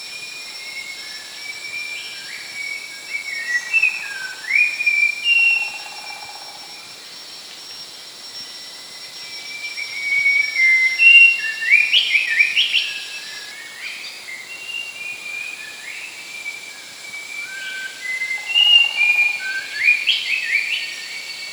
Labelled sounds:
Rufous-crowned Babbler (Malacopteron magnum)
- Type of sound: call, duet, song
- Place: Sandakan District (near Sandakan), Bahagian Sandakan, Sabah, Malaysia
- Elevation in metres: 80
- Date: 1982-12-27 10:30